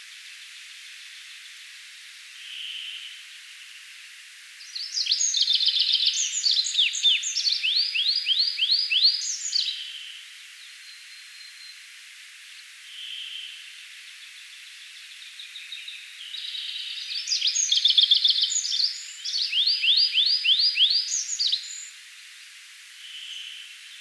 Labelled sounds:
Olive-backed Pipit (Anthus hodgsoni)
- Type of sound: song